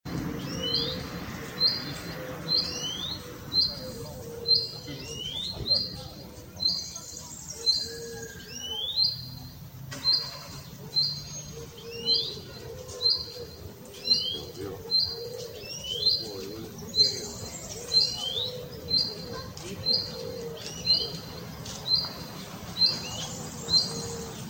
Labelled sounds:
European Serin (Serinus serinus)
- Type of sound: call
- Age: adult
- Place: Đakovo, Općina Đakovo, Osječko-baranjska županija, Croatia
- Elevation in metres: 110
- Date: 2021-06-26 09:30
- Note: Some traffic noise